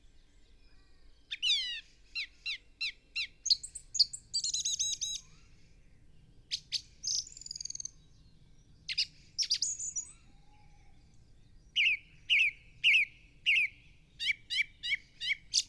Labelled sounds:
Song Thrush (Turdus philomelos)
- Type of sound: song